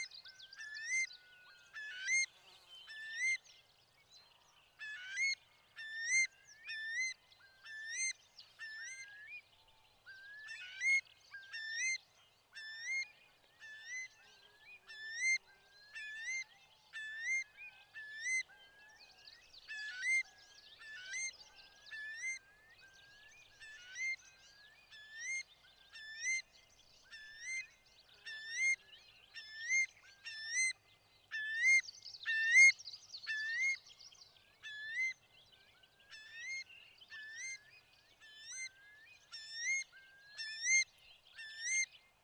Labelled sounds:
Eurasian Curlew (Numenius arquata)